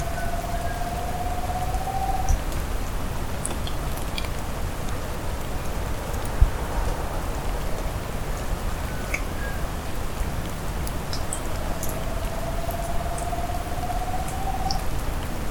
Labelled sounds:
Undulated Antpitta (Grallaria squamigera)
- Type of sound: song
- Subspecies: squamigera
- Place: La Calera, Cundinamarca, Colombia
- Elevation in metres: 3100
- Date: 2018-06-03 10:57